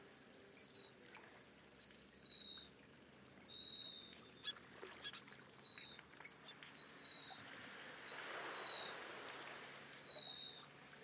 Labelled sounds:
Black Guillemot (Cepphus grylle)